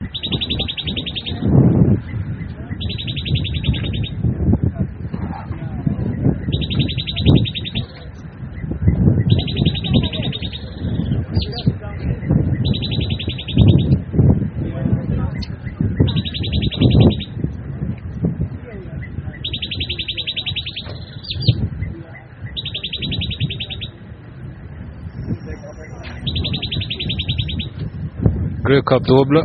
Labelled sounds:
Grey-capped Warbler (Eminia lepida)
- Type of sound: song
- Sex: male
- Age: adult
- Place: Entrance Gate, Ngorongoro, Arusha Region, Tanzania
- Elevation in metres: 2200
- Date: 2024-01-25 8:07